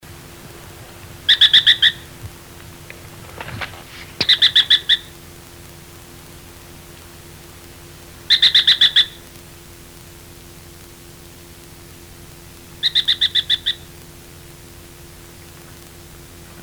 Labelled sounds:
Vilcabamba Tapaculo (Scytalopus urubambae)
- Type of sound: call
- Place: Cusco: Polylepis wood, Peru
- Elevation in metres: 4500